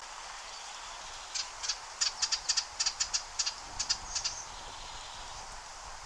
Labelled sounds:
Ruby-crowned Kinglet (Corthylio calendula)